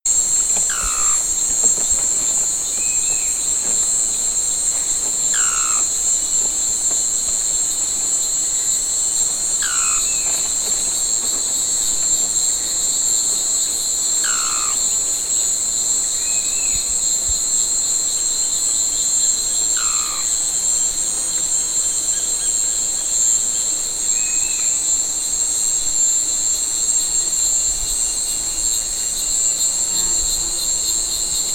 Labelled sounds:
Southern Bentbill (Oncostoma olivaceum)
- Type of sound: call
- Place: RNA EL Paujil, Puerto Boyacá, Boyacá, Colombia
- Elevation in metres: 380
- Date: 2010-07-28 08:00